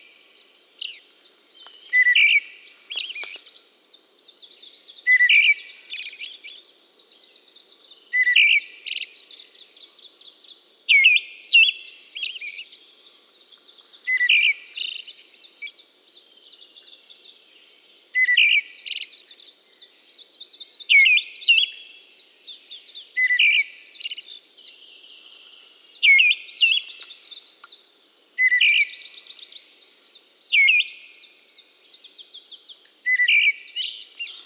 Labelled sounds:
Eyebrowed Thrush (Turdus obscurus)
- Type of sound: song